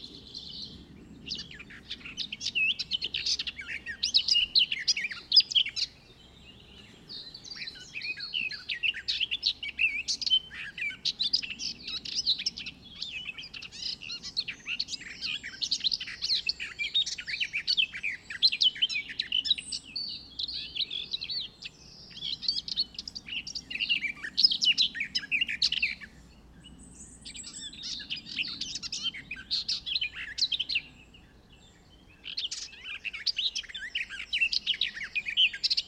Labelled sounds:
Garden Warbler (Sylvia borin)
- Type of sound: song